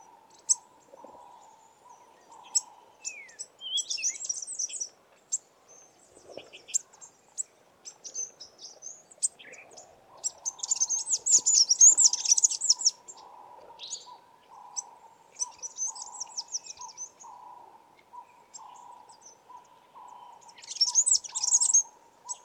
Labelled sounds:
Southern Double-collared Sunbird (Cinnyris chalybeus)
- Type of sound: song
- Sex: male
- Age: adult
- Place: Makana Local Municipality (near Glen Ambrose), Western District, Eastern Cape, South Africa
- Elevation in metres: 420
- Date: 2021-07-04 10:30
- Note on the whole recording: Sunbird seen flitting around in Acacia karoo bushes in a narrow, sheltered wooded valley on a warm, calm winter's morning